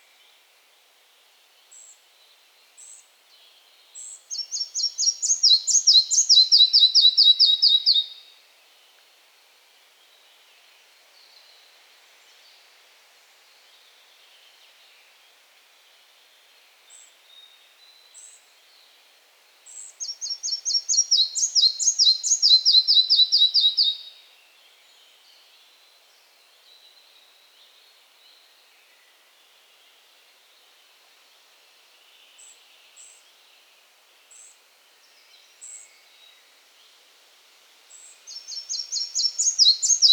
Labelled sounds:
Red-breasted Flycatcher (Ficedula parva)
- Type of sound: song